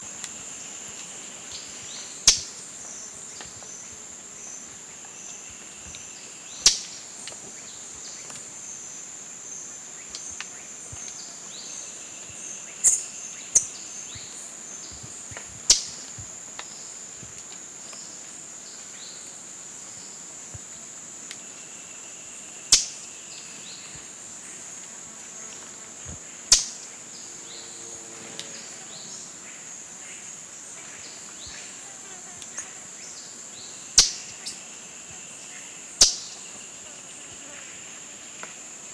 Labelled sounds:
Paradise Tanager (Tangara chilensis)
- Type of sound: call
- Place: km 88 area, Bolivar, Venezuela
- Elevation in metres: 100
- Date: 2002-07-25 09:00
- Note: ID certainty 100%. (Archiv. tape 152 side B track 20 seq. A)